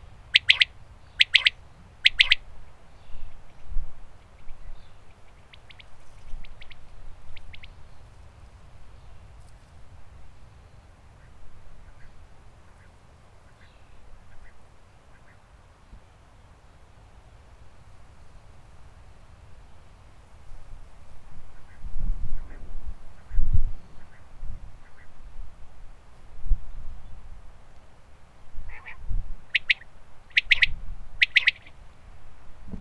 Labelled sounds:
Common Quail (Coturnix coturnix)
- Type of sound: song